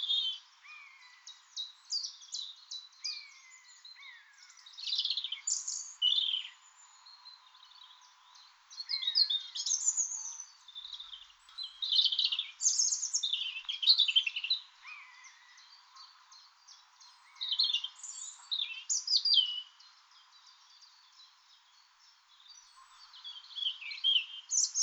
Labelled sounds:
European Robin (Erithacus rubecula)
- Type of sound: song